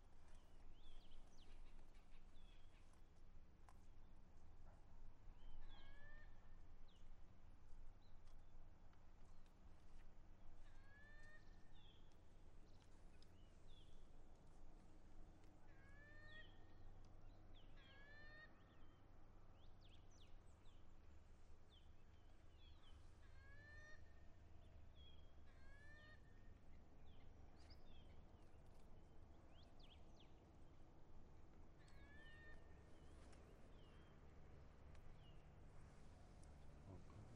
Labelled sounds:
Hooded Mountain Toucan (Andigena cucullata)
- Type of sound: call